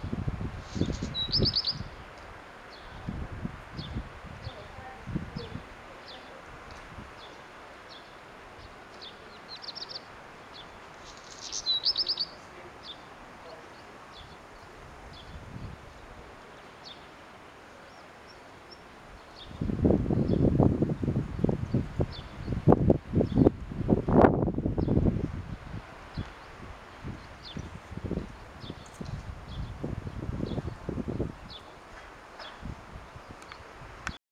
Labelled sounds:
Black Redstart (Phoenicurus ochruros)
- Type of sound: song